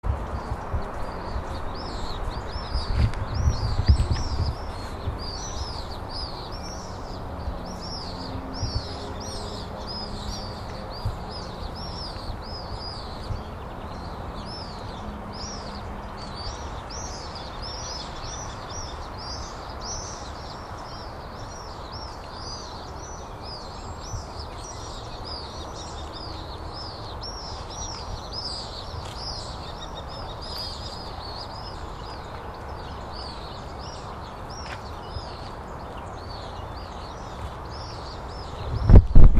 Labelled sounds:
Pallid Swift (Apus pallidus)
- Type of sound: flight call
- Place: parque amate, sevilla, andalucía, Spain
- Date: 2014-05-03
- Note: Great group feeding. An urban park with much and great trees but only a bit of bushes. Un gran grupo comiendo en vuelo a gran altura. Un parque urbano con muchos y grandes árboles y hierba natural, pero pocos arbustos